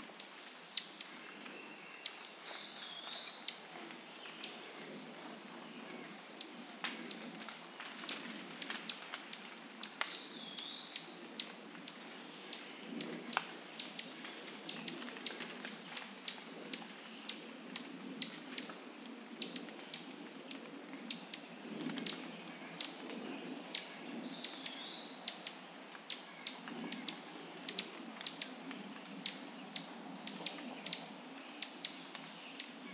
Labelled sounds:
Ovenbird (Seiurus aurocapilla)
- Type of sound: alarm call